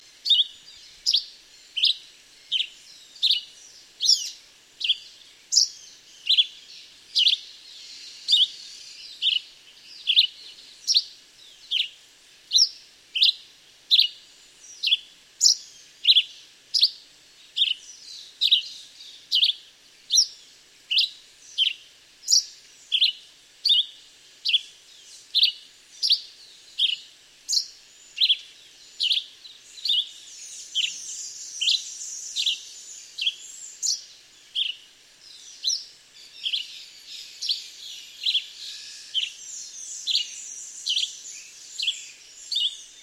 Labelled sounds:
Yellow-green Vireo (Vireo flavoviridis)
- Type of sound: song
- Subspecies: flavoviridis
- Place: Mecayapan, Mecayapan, Veracruz, Mexico
- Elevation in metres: 320
- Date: 2017-06-27 09:00